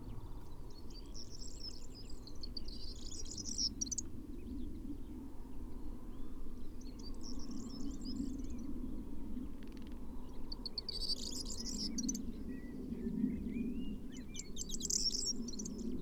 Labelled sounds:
Corn Bunting (Emberiza calandra)
- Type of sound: call, flight call, song
- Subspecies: calandra
- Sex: male
- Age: adult
- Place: Ryedale District (near West Lutton), North Yorkshire, England, United Kingdom
- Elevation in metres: 90
- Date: 2022-04-11 08:17